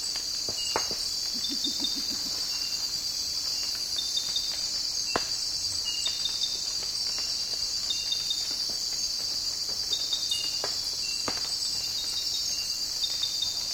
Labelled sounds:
Spectacled Owl (Pulsatrix perspicillata)